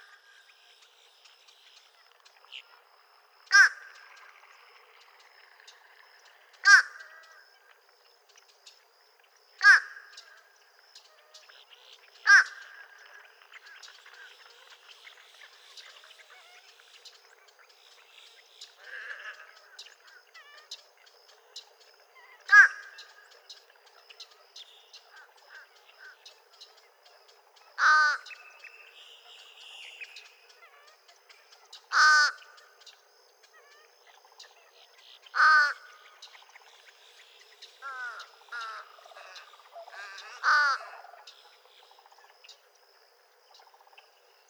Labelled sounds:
Fish Crow (Corvus ossifragus)
- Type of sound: call